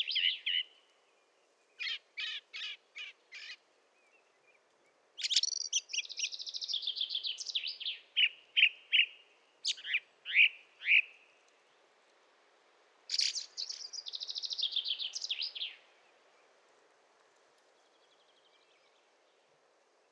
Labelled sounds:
Ring Ouzel (Turdus torquatus)
- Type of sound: song